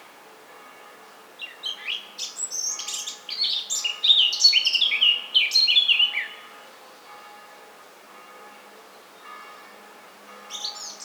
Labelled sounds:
Eurasian Blackcap (Sylvia atricapilla)
- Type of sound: song